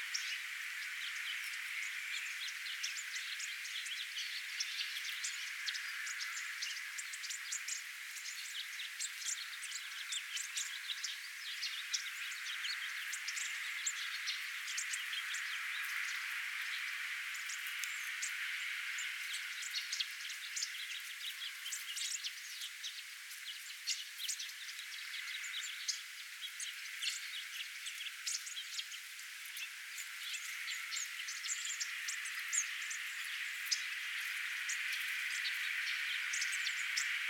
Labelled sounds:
American Bushtit (Psaltriparus minimus)
- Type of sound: call